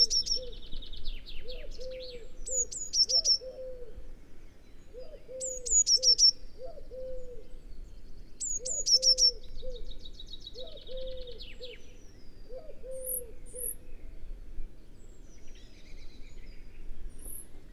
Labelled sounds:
Eurasian Blue Tit (Cyanistes caeruleus)
- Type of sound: call
- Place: Ryedale District (near Helperthorpe), North Yorkshire, England, United Kingdom
- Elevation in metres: 80
- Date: 2017-05-04 04:57